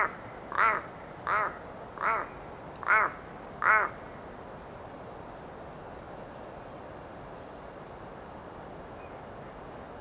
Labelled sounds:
Large-billed Crow (Corvus macrorhynchos)
- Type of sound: call